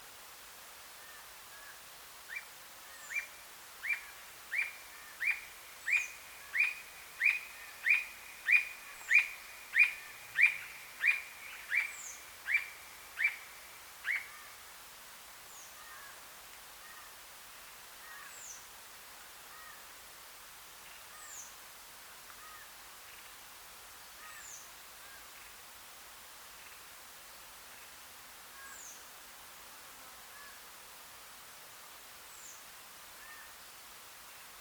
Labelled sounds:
Squirrel Cuckoo (Piaya cayana)
- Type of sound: song
- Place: Doutor Pedrinho, Doutor Pedrinho, Santa Catarina, Brazil
- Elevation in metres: 500
- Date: 2015-08-17 10:33